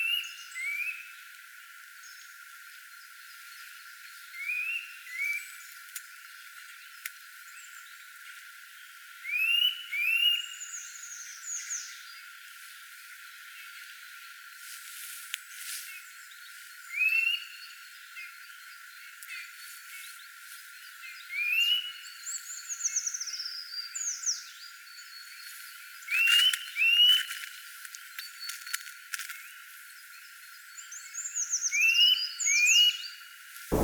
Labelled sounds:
Eurasian Treecreeper (Certhia familiaris)
- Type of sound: song